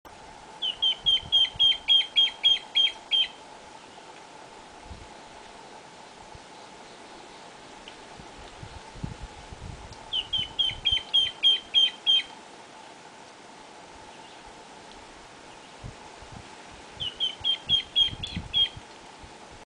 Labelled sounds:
Yellow-browed Woodpecker (Piculus aurulentus)
- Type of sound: call
- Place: RPPN Prima Luna, Nova Trento, Santa Catarina, Brazil
- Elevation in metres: 1000
- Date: 2010-11-14 13:30